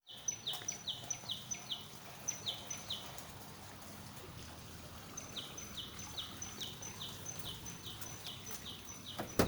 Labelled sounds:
Common Tailorbird (Orthotomus sutorius)
- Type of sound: call
- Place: SS 22, Petaling Jaya, Selangor, Malaysia
- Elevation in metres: 40
- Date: 2019-03-13 08:30
- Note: Another loud tailorbird. They flit amongst heliconias trying to bring together leaves. They succeeded once, using pond filter cloths as threads